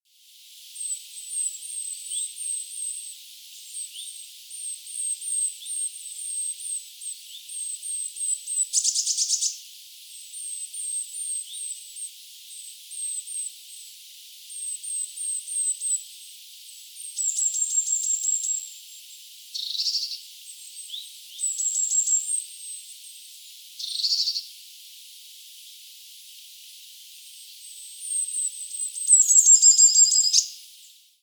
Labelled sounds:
Eurasian Blue Tit (Cyanistes caeruleus)
- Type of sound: call
- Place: Riesewohld, Dithmarschen, Schleswig-Holstein, Germany
- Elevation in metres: 15
- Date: 2011-02-18